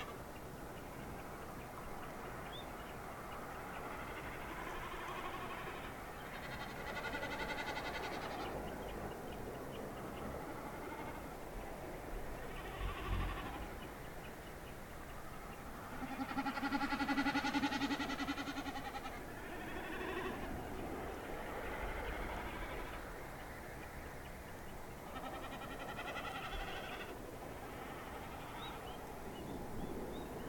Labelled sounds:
Common Snipe (Gallinago gallinago)